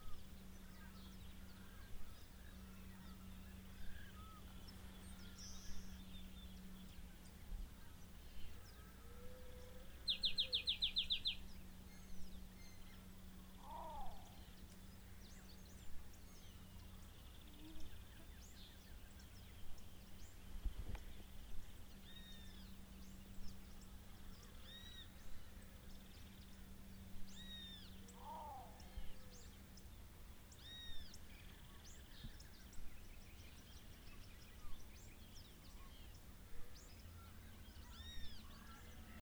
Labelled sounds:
Least Bittern (Ixobrychus exilis)
- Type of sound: song